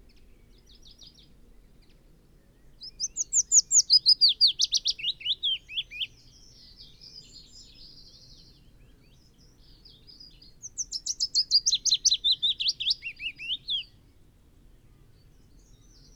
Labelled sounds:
Willow Warbler (Phylloscopus trochilus)
- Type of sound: call, song
- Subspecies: trochilus
- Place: Ryedale District (near West Lutton), North Yorkshire, England, United Kingdom
- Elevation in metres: 100
- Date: 2022-04-17 07:10